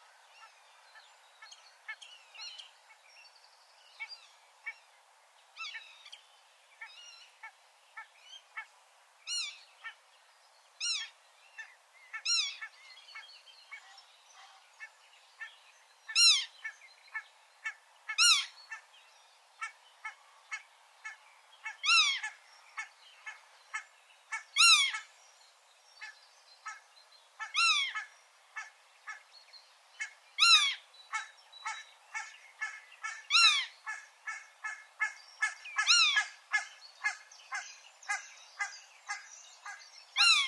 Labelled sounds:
Black-tailed Godwit (Limosa limosa)